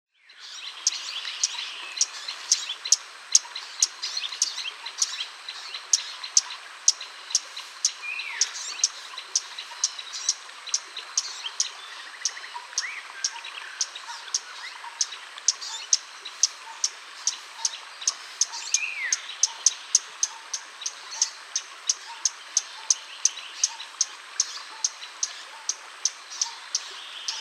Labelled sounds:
Pale-billed Flowerpecker (Dicaeum erythrorhynchos)
- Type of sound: call
- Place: Chinnar Wildlife Sanctuary--Chinnar, Tiruppur County, Tamil Nadu, India
- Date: 2017-04-16 9:00